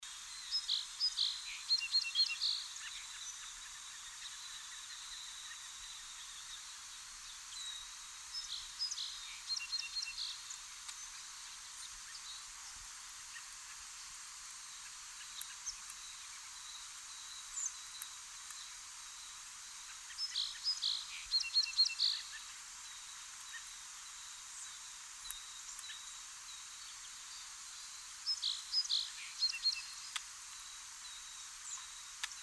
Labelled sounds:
Song Sparrow (Melospiza melodia)
- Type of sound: song
- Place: Stony Creek Metropark, Macomb County, Michigan, United States
- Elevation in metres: 240
- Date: 2015-09-23 09:30